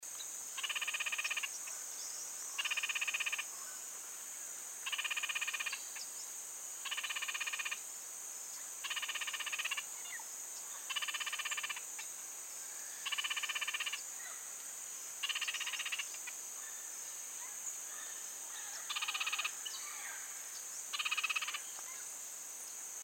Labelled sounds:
McConnell's Spinetail (Synallaxis macconnelli)
- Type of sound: call
- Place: Sarakreek, Brokopondo, Suriname
- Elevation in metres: 60
- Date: 2017-11-24 18:02